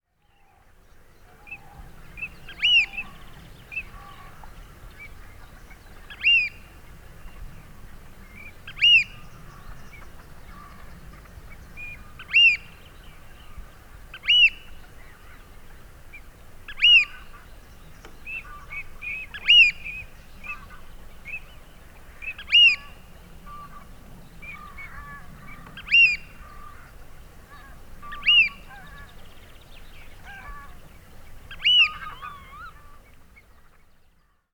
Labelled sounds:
Eurasian Oystercatcher (Haematopus ostralegus)
- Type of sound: call
- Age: adult
- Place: Fjerritslev, Jammerbugt Municipality, North Denmark Region, Denmark
- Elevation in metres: 0
- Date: 2023-04-09 10:02